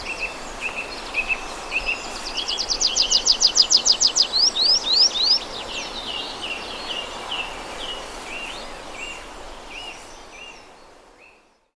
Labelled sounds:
Tree Pipit (Anthus trivialis)
- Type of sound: song